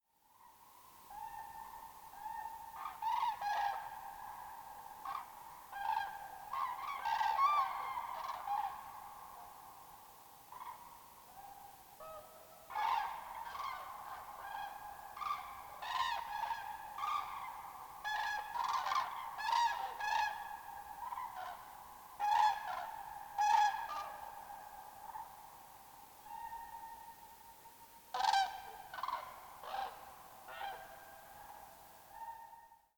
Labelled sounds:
Common Crane (Grus grus)
- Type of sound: call
- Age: adult
- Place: Gmina Dubeninki (near Czarnowo Średnie), gołdapski, Warmińsko-Mazurskie, Poland
- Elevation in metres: 190
- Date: 2020-04-29 22:30
- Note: Wet meadow, sedge, mixed forest edge. Autonomous recorder (AudioMoth)